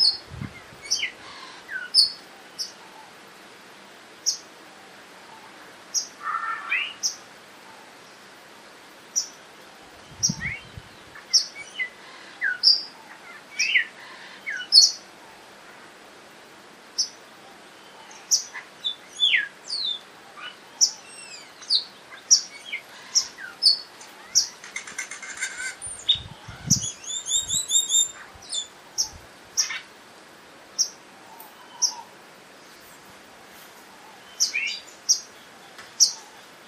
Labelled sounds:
Variable Oriole (Icterus pyrrhopterus)
- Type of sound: song